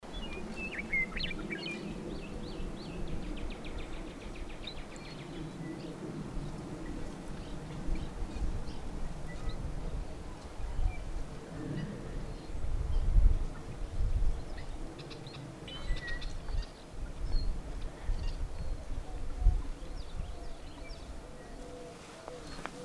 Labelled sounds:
Western Meadowlark (Sturnella neglecta)
- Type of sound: song
- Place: Arlington Wildlife Area, Maricopa County, Arizona, United States
- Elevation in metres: 240
- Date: 2014-06-21 17:08